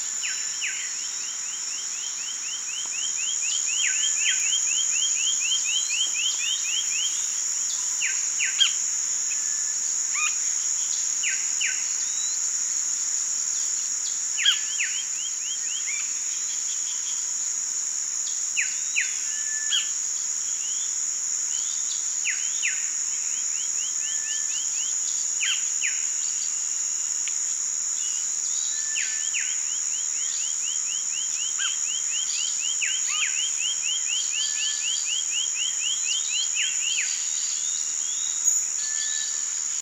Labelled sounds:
Grey-chested Greenlet (Hylophilus semicinereus)
- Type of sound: song